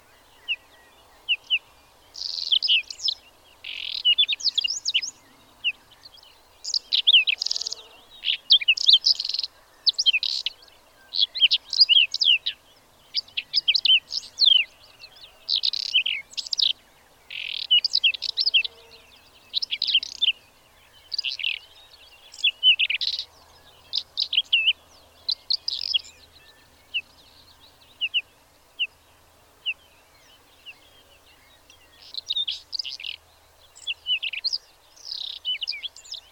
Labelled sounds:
Whinchat (Saxicola rubetra)
- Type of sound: song
- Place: Graignes-Mesnil-Angot, Manche, Normandie, France
- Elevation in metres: 0
- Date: 2019-05-05 09:00
- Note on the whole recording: Tascam DR05 & Wildtronics parabole. Ind. 3 (droite)